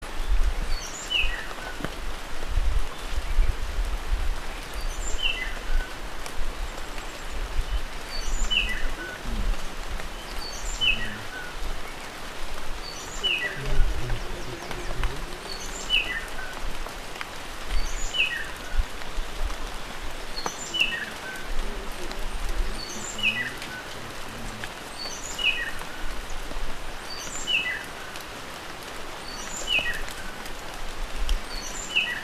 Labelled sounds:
Grey-breasted Wood Wren (Henicorhina leucophrys)
- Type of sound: song
- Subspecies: brunneiceps
- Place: El Cairo, Valle del Cauca, Colombia
- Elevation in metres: 1996
- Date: 2017-05-21 12:16
- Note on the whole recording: Same bird from XC371670, XC371626, XC371624, XC371674